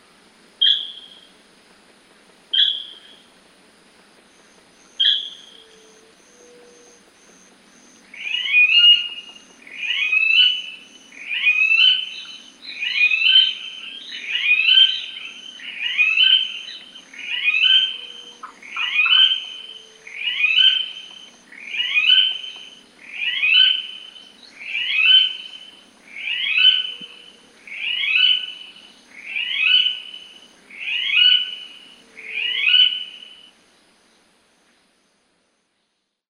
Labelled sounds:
Blackish Rail (Pardirallus nigricans)
- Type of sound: Song